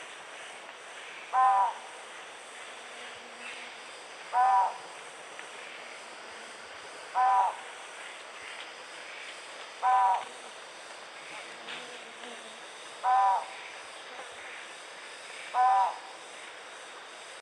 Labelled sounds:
Broad-billed Motmot (Electron platyrhynchum)